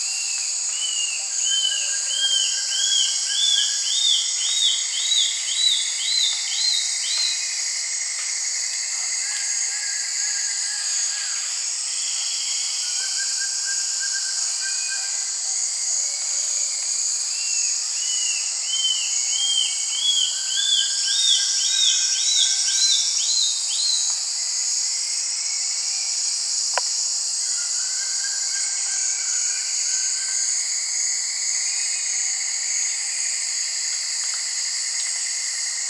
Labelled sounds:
Grey Antwren (Myrmotherula menetriesii)
- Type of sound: song